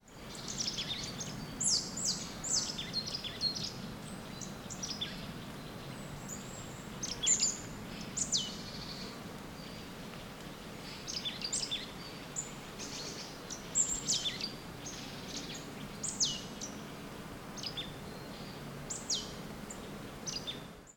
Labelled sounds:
Marsh Tit (Poecile palustris)
- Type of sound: call
- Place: Naturpark Stromberg-Heuchelberg, Baden-Württemberg, Germany
- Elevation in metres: 320
- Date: 2016-08-08 11:00